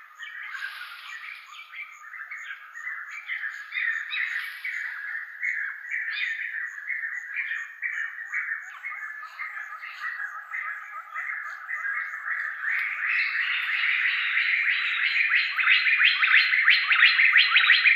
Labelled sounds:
Stone Partridge (Ptilopachus petrosus)
- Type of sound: song